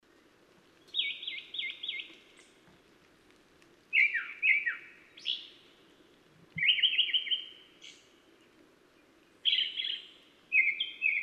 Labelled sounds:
Black Thrush (Turdus infuscatus)
- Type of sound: song
- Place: Campamento El Triunfo, Chiapas, Mexico
- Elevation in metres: 1900
- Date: 2015-03-25 15:56
- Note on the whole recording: probably an individual I have not recorded before, singing from the canopy of tall primary forest; some vocal appropriation?